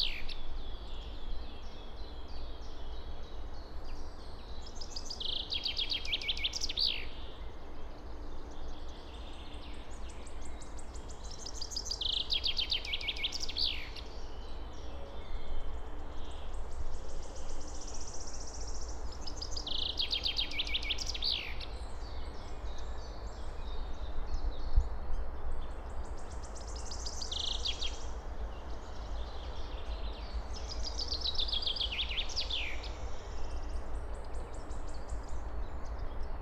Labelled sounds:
Common Chaffinch (Fringilla coelebs)